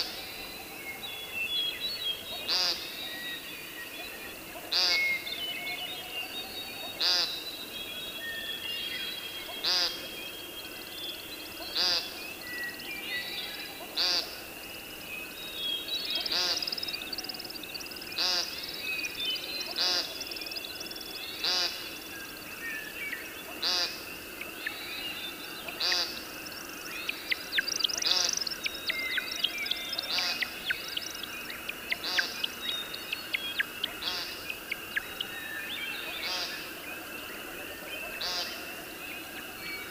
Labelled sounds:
American Woodcock (Scolopax minor)